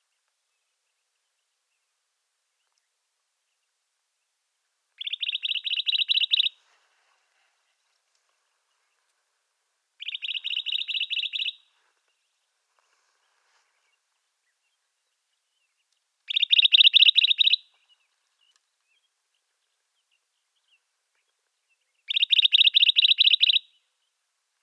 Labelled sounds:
Juniper Titmouse (Baeolophus ridgwayi)